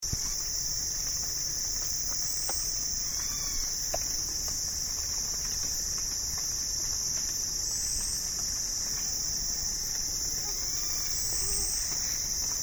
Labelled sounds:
Red-and-black Thrush (Geokichla mendeni)
- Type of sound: call, song
- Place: north of Kawalu, Peleng (site 1), Indonesia
- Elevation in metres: 80
- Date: 2011-06-25 06:30
- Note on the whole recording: high pitched call notes followed by song. Bird seen well in response to playback of the song